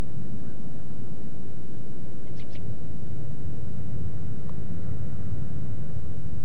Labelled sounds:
Fieldfare (Turdus pilaris)
- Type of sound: nocturnal flight call
- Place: Carne, Wexford, County Wexford, Ireland
- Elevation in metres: 0
- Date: 2022-11-28 02:00